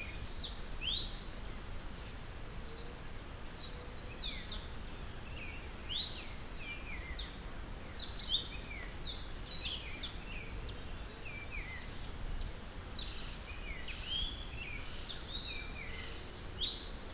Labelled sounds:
Buff-rumped Warbler (Myiothlypis fulvicauda)
- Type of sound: song